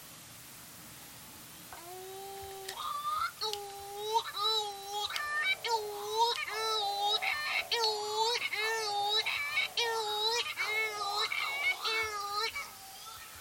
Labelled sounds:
Scopoli's Shearwater (Calonectris diomedea)
- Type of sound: song
- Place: Hyères, Var, Provence-Alpes-Côte d'Azur, France
- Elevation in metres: 40
- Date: 2017-06-13 00:30